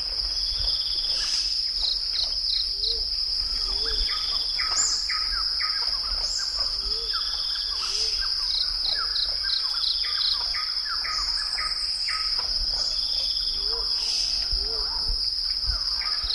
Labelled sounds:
Sumba Green Pigeon (Treron teysmannii)